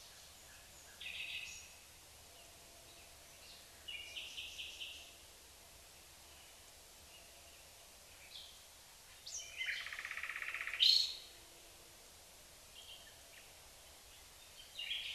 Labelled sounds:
Common Nightingale (Luscinia megarhynchos)
- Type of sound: song